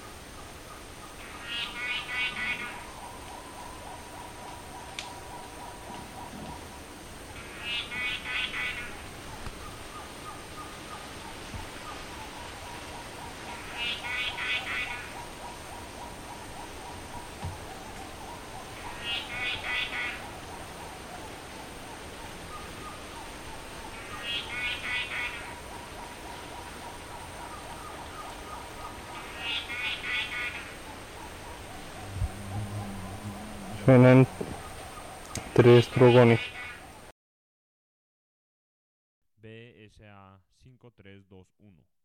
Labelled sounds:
Green-backed Trogon (Trogon viridis)